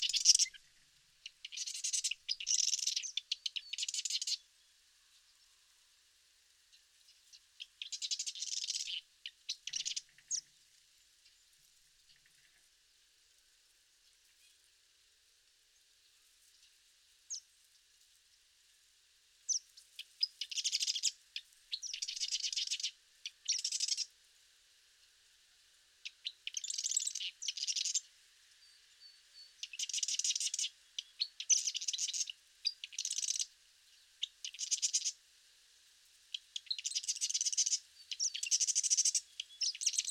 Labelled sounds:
Marsh Wren (Cistothorus palustris)
- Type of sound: alarm call
- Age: adult
- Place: Paredones, Ahome, Sinaloa, Mexico
- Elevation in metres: 0
- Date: 2020-03-08 12:00
- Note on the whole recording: wiltronics mono amplified tascam DR05 audacity normalized at -10 db and aufilter to remove low noise